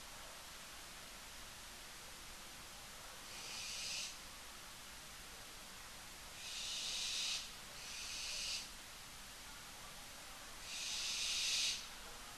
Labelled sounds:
Western Barn Owl (Tyto alba)
- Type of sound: begging call